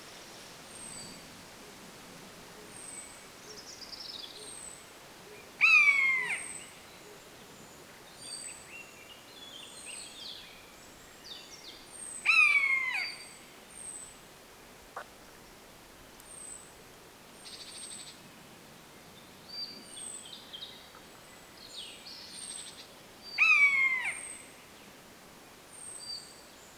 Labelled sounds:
Common Buzzard (Buteo buteo)
- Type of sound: call